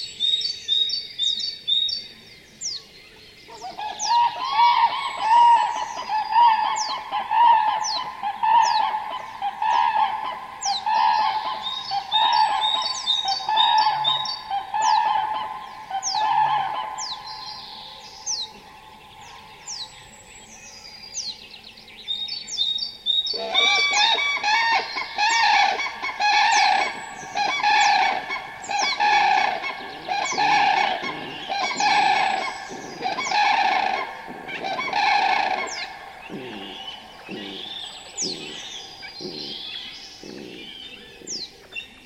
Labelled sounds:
Common Crane (Grus grus)
- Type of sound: song